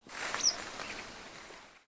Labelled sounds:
Western Yellow Wagtail (Motacilla flava)
- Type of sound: call
- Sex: male
- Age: adult
- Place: Salekhard, Priuralsky District, Yamalo-Nenetskiy, Russian Federation
- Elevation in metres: 2
- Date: 2018-06-08 15:00